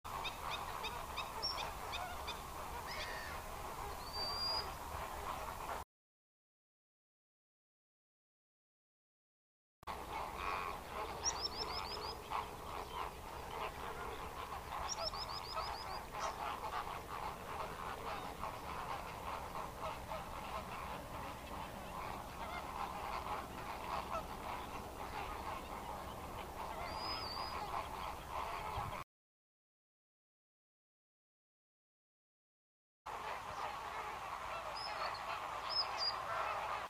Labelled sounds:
Common Sandpiper (Actitis hypoleucos)
- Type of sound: call
- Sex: female, male
- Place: dehesa de abajo, puebla del río, sevilla, andalucía, Spain
- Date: 2015-07-19
- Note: Éstos son los registros obtenidos en un par de horas de grabación. El hábitat consiste en un bosque abierto de acebuches, Olea Europaea variedad silvestre, donde cría una enorme colonia de ciconia ciconia, una laguna ya casi seca en aquel momento, un gran pinar y una zona abierta de pastizal